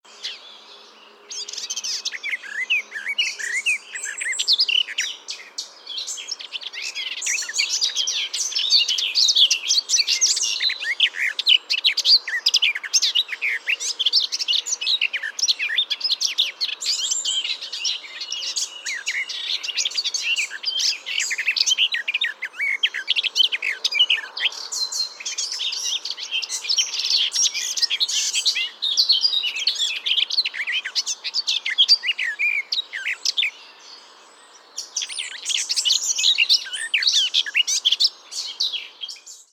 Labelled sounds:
Garden Warbler (Sylvia borin)
- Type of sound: song
- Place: Retie, Antwerpen, Vlaanderen, Belgium
- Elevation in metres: 20
- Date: 2020-05-06 07:15